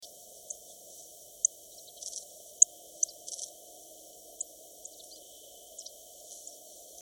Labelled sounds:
Rustic Bunting (Emberiza rustica)
- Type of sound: flight call
- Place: Lundbydiket, Angarn, Uppland, Sweden
- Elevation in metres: 10
- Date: 2020-09-11 07:20